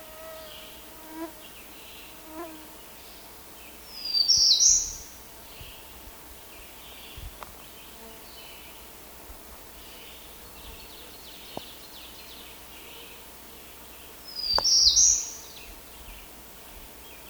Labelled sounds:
Black-throated Blue Warbler (Setophaga caerulescens)
- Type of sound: song